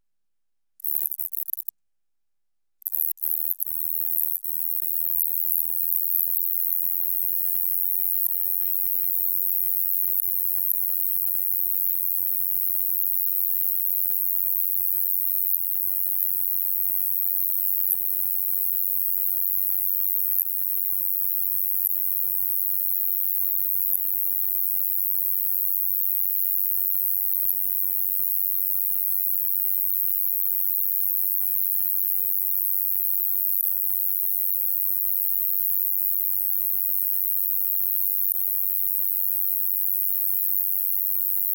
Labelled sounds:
Large Conehead (Ruspolia nitidula)
- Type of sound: calling song
- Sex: male
- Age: adult
- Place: Fillols, Canigou (Camping les Sauterelles), Pyrenees Orientales, France
- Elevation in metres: 850
- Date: 1996-09-07 00:00
- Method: studio recording
- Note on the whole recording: 19°C, identiek aan dat064:021?